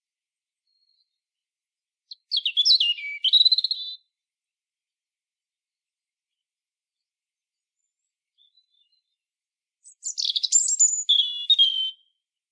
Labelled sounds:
European Robin (Erithacus rubecula)
- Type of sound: song